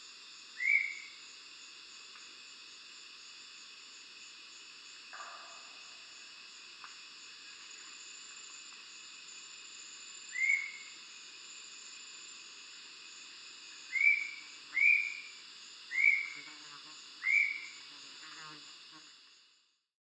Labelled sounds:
White-fronted Manakin (Lepidothrix serena)
- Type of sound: song